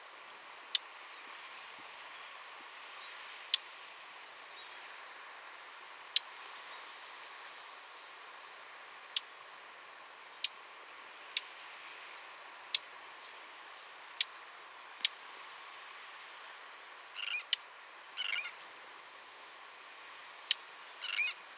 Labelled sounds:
Lesser Whitethroat (Curruca curruca)
- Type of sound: call
- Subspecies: curruca
- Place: Sääre, Saaremaa Parish, Saare maakond, Estonia
- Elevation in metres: 0
- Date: 2020-07-10 06:00